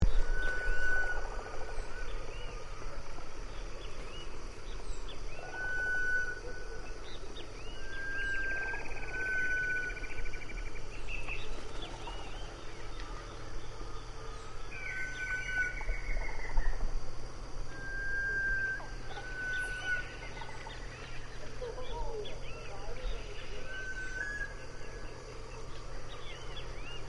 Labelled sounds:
Sunbittern (Eurypyga helias)
- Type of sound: song
- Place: Pantanal Wildlife Center, MT, Brazil
- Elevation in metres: 110
- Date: 2011-09-01 17:46